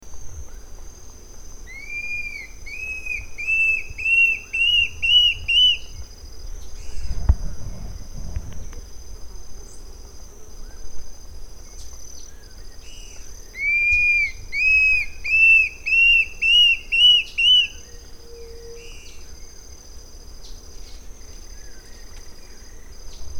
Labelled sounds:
Tufted Antshrike (Mackenziaena severa)
- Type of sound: song
- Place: Forestal Belga (Cruce Caballero), San Pedro, Misiones, Argentina
- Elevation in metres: 420
- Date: 2019-10-10 10:00